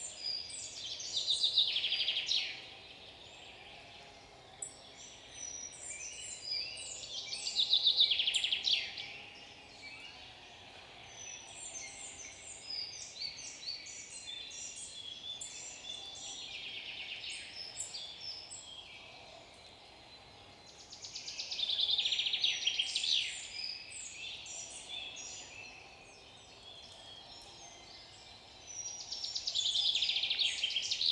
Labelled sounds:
Common Chaffinch (Fringilla coelebs)
- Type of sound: song